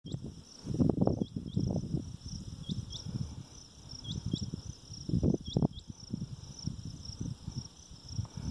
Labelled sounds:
Rain Quail (Coturnix coromandelica)
- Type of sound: call
- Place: Dongarwadi, Sangli, Maharashtra, India
- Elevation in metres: 850
- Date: 2019-10-06 11:30
- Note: Calls from multiple locations